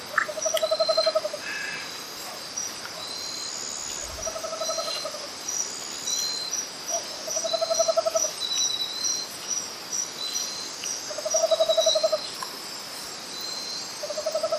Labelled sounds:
Tropical Screech Owl (Megascops choliba)
- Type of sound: song
- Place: Araguaína, State of Tocantins Campus UFT, Brazil
- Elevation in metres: 260
- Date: 2019-07-18 21:07